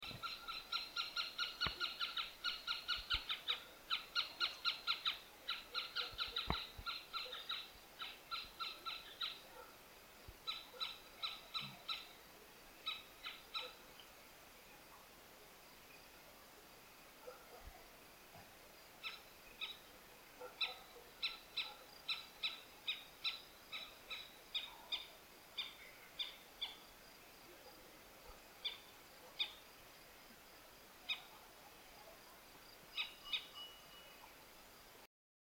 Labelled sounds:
Little Owl (Athene noctua)
- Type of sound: call
- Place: Ronda (Los Prados), Málaga, Andalucía, Spain
- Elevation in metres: 750
- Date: 2020-07-02 01:00